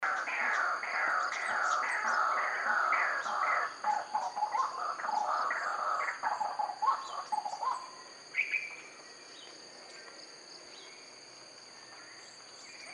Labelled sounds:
White-breasted Waterhen (Amaurornis phoenicurus)
- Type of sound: call
- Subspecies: phoenicurus
- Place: Teupah Selatan, Kabupaten Simeulue, Aceh, Indonesia
- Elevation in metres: 60
- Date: 2019-08-31 06:58